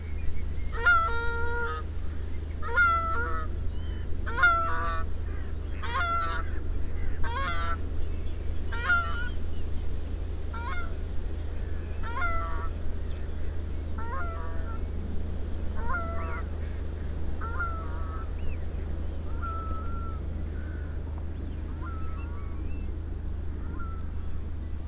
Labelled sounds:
Canada Goose (Branta canadensis)
- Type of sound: flight call